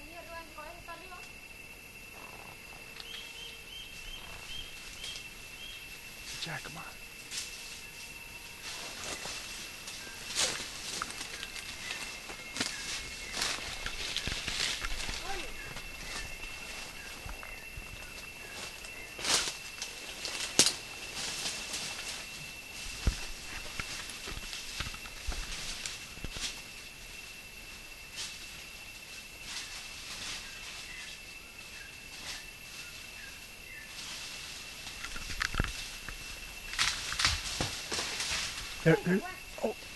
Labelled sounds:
Rufous-tailed Jacamar (Galbula ruficauda)
- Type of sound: call
- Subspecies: melanogenia
- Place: Parque Nacional Patuca, Las Marías Abajo forest patch, Olancho, Honduras
- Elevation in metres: 320
- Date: 2014-04-14 14:00
- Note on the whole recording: Degraded humid tropical forest (second growth) on steep slope. Jacamar calls at 0:13 at fair distance. Voices and other distraction noises